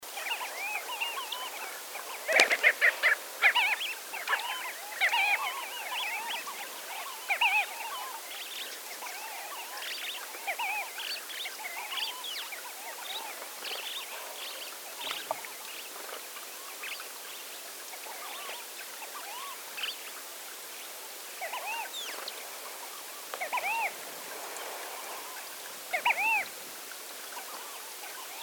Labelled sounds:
Namaqua Sandgrouse (Pterocles namaqua)
- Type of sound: call, flight call
- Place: Tankwa River, Tankwa Karoo NP, Breede River DC, Cape Winelands, Western Cape, South Africa
- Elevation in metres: 380
- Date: 2019-10-23 08:47